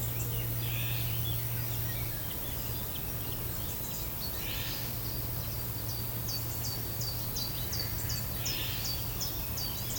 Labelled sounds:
Eurasian Golden Oriole (Oriolus oriolus)
- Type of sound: begging call
- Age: juvenile
- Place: Arrondissement de Lisieux (near Petiville), Calvados, Normandie, France
- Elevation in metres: 20
- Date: 2022-07-14 08:30